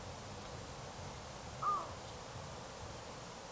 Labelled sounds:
Eurasian Bittern (Botaurus stellaris)
- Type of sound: nocturnal flight call
- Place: Rochefort, Namur, Wallonie, Belgium
- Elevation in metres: 240
- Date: 2021-11-06 02:17